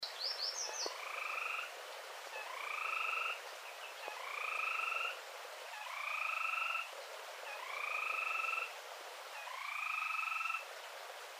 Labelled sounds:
Pale-bellied Tapaculo (Scytalopus griseicollis)
- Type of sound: song
- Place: Las Picotas, vereda Angosturas, California, Santander, Colombia
- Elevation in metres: 3200
- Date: 2009-06-03 06:12